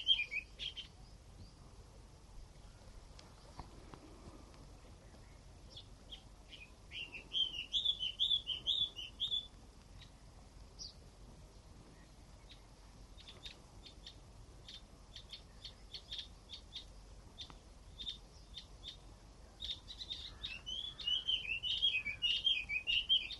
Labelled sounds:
Spiny Babbler (Turdoides nipalensis)
- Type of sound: song